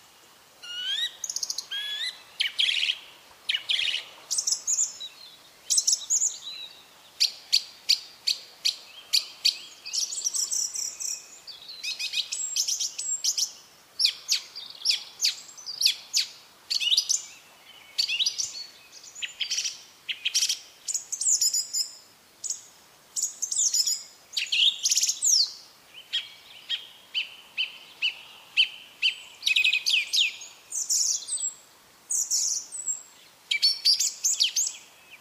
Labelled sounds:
Song Thrush (Turdus philomelos)
- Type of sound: song